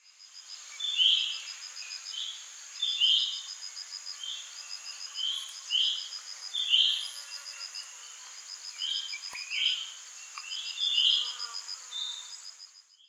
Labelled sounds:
Blue-winged Leafbird (Chloropsis moluccensis)
- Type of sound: call
- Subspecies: kinneari
- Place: Phahom slope forest, Vientiane Province, Laos
- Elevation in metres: 900
- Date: 2022-05-02 11:00